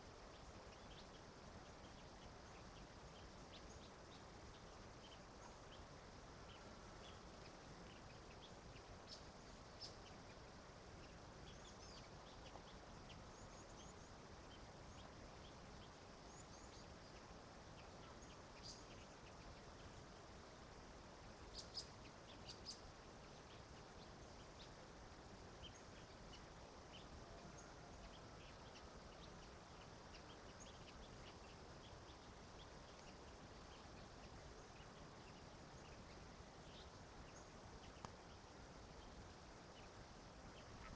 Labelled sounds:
Bar-throated Minla (Actinodura strigula)
- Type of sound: call